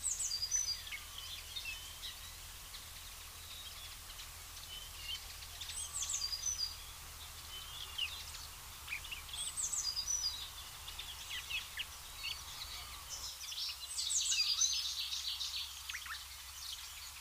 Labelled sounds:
Song Thrush (Turdus philomelos)
- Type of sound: subsong